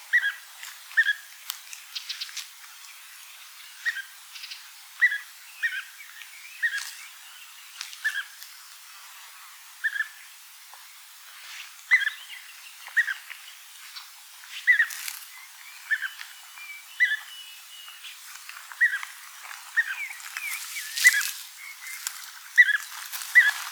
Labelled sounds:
European Bee-eater (Merops apiaster)
- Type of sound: call